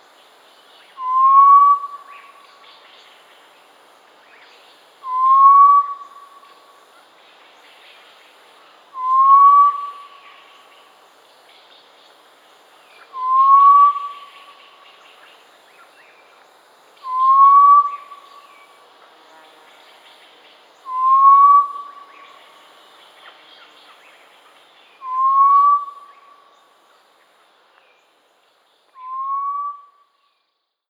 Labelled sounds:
Hill Partridge (Arborophila torqueola)
- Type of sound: song